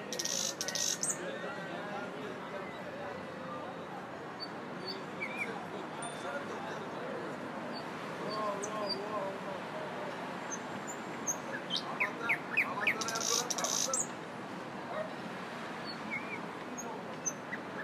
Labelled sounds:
Thrush Nightingale (Luscinia luscinia)
- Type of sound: song